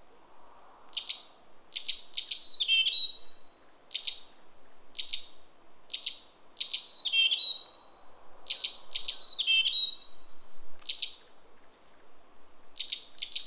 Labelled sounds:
Blyth's Reed Warbler (Acrocephalus dumetorum)